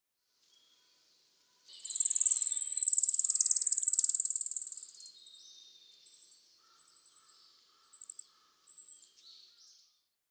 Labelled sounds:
Asian Stubtail (Urosphena squameiceps)
- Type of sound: call
- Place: Mi-ike, Miyazaki Prefecture, Japan
- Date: 2015-05-23 12:00